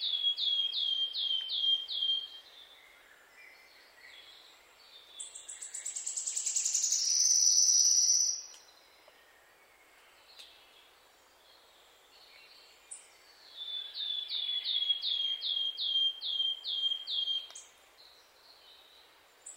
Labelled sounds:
Wood Warbler (Phylloscopus sibilatrix)
- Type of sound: song